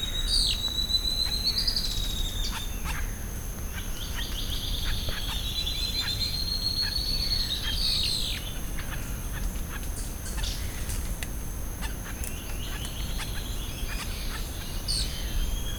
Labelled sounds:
Ocellated Antbird (Phaenostictus mcleannani)